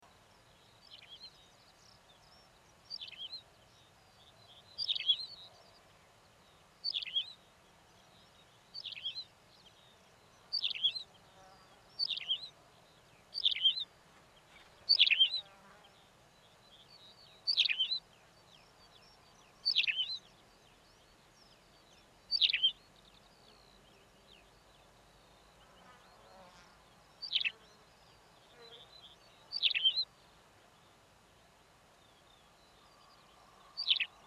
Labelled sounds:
Tawny Pipit (Anthus campestris)
- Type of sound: song
- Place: Cortes do Meio, Covilhã, Castelo Branco, Portugal
- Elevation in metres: 1600
- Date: 2014-06-12 10:00